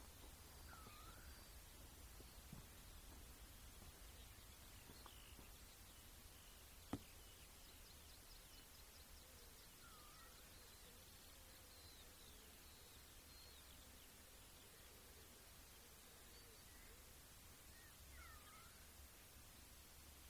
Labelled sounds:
Black Grouse (Lyrurus tetrix)
- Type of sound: song
- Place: Niedersachsen, Germany
- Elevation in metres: 90
- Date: 2021-05-29 07:55
- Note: Tascam DR-05X – recording not modified. Habitat: heath lands. Faint calls due to great distance to the recorder